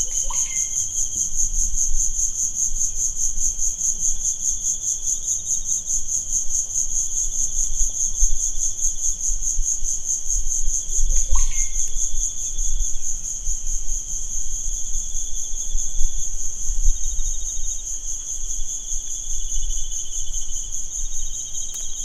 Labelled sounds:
Russet-backed Oropendola (Psarocolius angustifrons)
- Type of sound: song